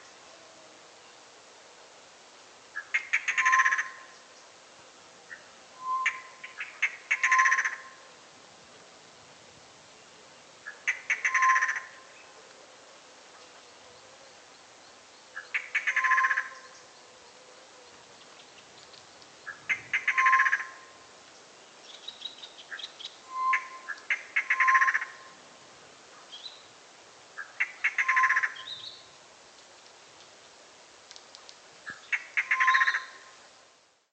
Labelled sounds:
Swamp Boubou (Laniarius bicolor)
- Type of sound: song